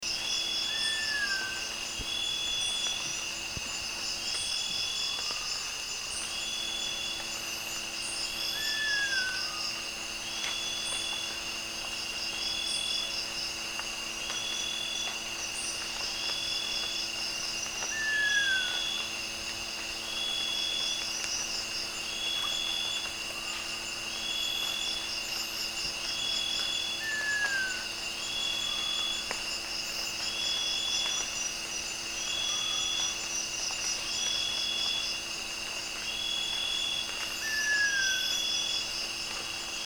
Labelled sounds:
Blyth's Frogmouth (Batrachostomus affinis)
- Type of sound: call
- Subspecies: affinis
- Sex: male
- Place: Pahang; Deerland, Malaysia
- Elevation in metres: 35
- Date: 2009-11-14 05:50
- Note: Probably same bird as XC67702. Sex determined from description of call, not from seeing the bird calling